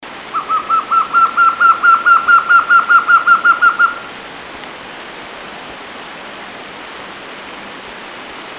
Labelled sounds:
Ward's Trogon (Harpactes wardi)
- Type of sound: call
- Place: Lingmethang, Mongar, Bhutan
- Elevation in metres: 1800
- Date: 2019-04-01 07:30
- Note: A pair seen in the broadleaved forest above Yongkola, Bhutan